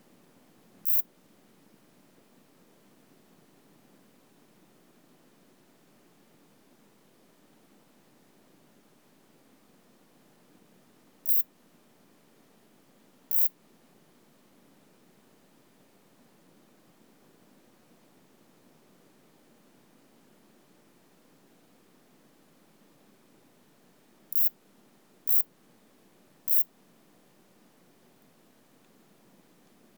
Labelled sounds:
Pseudosubria bispinosa